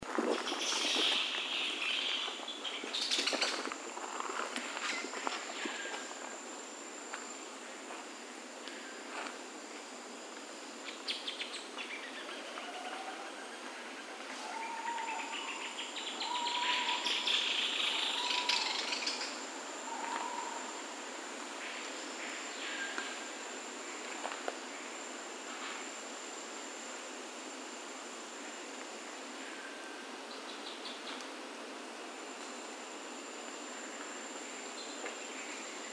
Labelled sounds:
Amazonian Barred Woodcreeper (Dendrocolaptes certhia)
- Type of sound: call
- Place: Brownsberg, Suriname
- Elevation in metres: 450
- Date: 2011-03-17 10:45